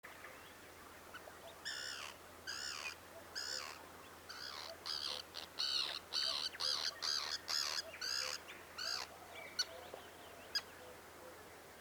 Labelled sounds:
Common Tern (Sterna hirundo)
- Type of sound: call
- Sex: male
- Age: adult
- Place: Mariinsko-Posadskiy rayon, Chuvashia, Russian Federation
- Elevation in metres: 50
- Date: 2023-05-16 04:30